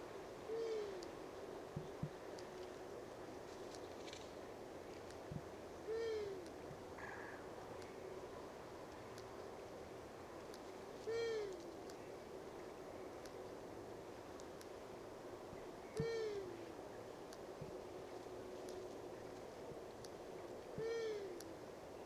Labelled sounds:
Long-eared Owl (Asio otus)
- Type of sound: song